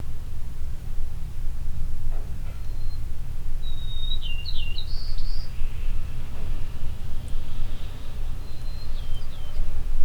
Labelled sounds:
White-crowned Sparrow (Zonotrichia leucophrys)
- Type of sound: song
- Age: adult
- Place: Escanaba, Delta County, Michigan, United States
- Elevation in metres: 190
- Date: 2023-05-07 07:00
- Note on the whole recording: Recording from inside house of White-crowned Sparrow singing in maple tree in front yard. Three, possibly 5, present, hopping on ground, on fence, and standing in puddles as it rained. This is the first time this species has been seen in this urban yard, although species was seen yesterday at Portage Point (about 3 miles away) and two days ago in Hannahville, MI (about 15 miles away). It is a migratory species in the Upper Peninsula. Most of the recording made through closed door by pointing microphone towards window in door. Then moved to open window and recorded the last song on recording (1 sec. silence between the two recordings). Temp. in 40s, raining